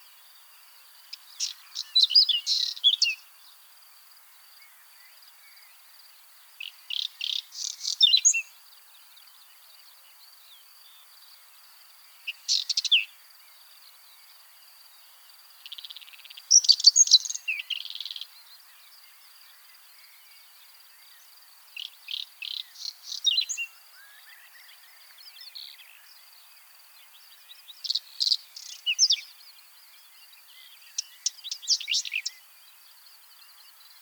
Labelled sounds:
Whinchat (Saxicola rubetra)